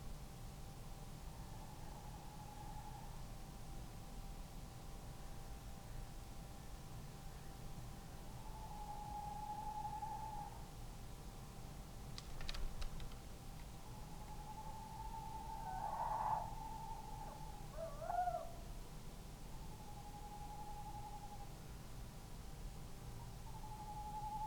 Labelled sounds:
Tawny Owl (Strix aluco)